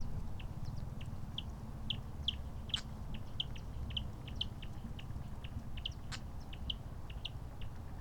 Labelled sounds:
Wren-like Rushbird (Phleocryptes melanops)
- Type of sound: call
- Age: adult
- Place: Colón, Departamento Colón, Entre Ríos, Argentina
- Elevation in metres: 0
- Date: 2020-08-20 09:00